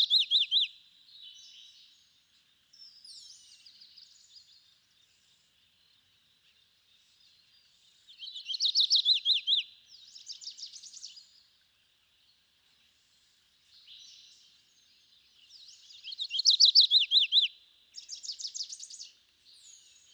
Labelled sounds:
Painted Whitestart (Myioborus pictus)
- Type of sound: song